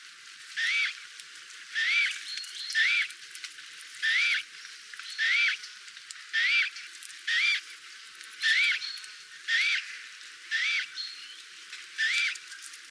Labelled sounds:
Eurasian Bullfinch (Pyrrhula pyrrhula)
- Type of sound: call